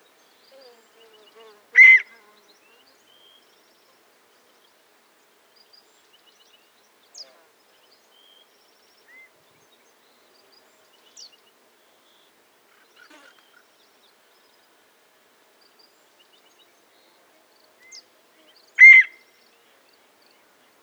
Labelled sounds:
Scaled Quail (Callipepla squamata)